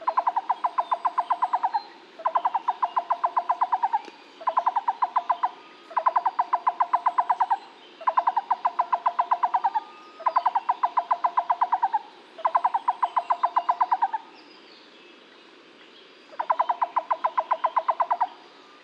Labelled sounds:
Chinese Barbet (Psilopogon faber)
- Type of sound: song